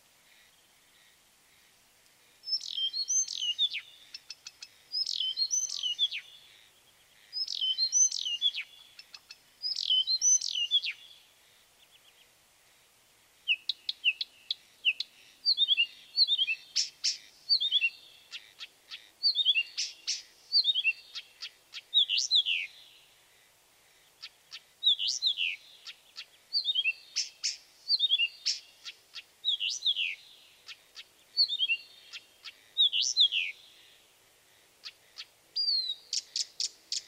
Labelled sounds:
Blyth's Reed Warbler (Acrocephalus dumetorum)
- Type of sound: song